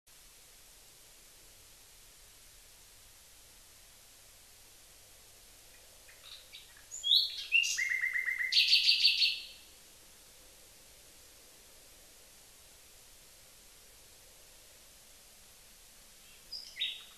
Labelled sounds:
Common Nightingale (Luscinia megarhynchos)
- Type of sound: song
- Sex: male
- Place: arroyo algarbe, hinojos, huelva, andalucía, Spain
- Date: 2016-05-28